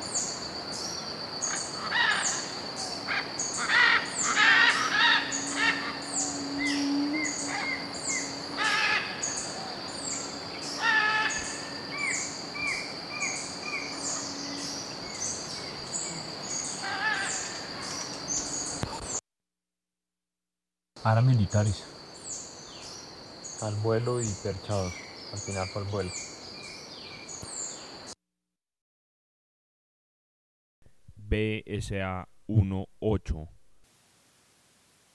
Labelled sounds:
Military Macaw (Ara militaris)
- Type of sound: song